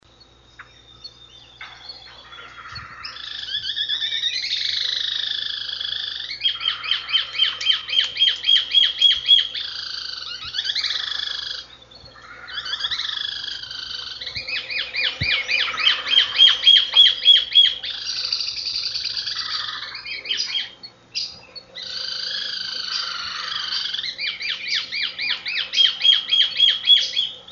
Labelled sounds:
Rufous-breasted Leaftosser (Sclerurus scansor)
- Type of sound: song
- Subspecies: cearensis
- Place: Barbalha, Chapado do Araripe, south of Ceará State., Brazil
- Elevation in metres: 600
- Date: 2004-06-03 06:30